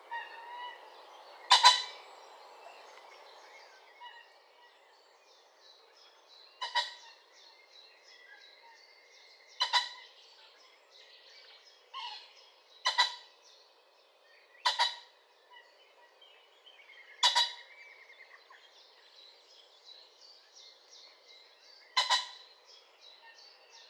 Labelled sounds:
Common Pheasant (Phasianus colchicus)
- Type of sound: bisyllabic display and soft excitement calls, call, song
- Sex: male
- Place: Les Bréviaires, Yvelines, Île-de-France, France
- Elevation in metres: 170
- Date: 2019-03-30 07:00